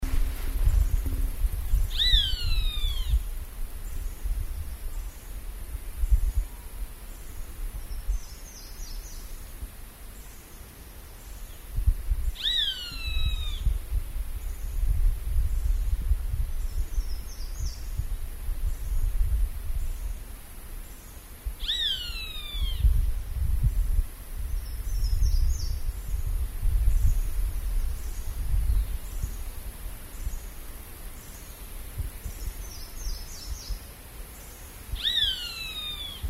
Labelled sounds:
Roadside Hawk (Rupornis magnirostris)
- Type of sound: call
- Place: Buenavista, Boyacá, Colombia
- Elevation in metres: 1900
- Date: 2014-03-12 08:30